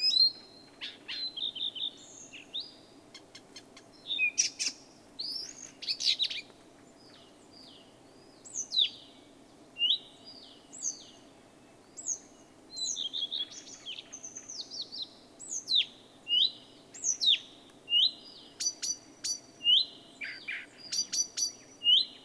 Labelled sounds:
Blyth's Reed Warbler (Acrocephalus dumetorum)